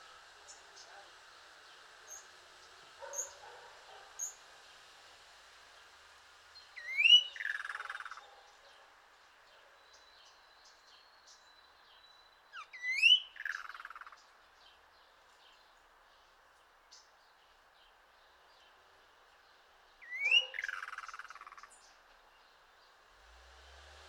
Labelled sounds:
Blue Mockingbird (Melanotis caerulescens)
- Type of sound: song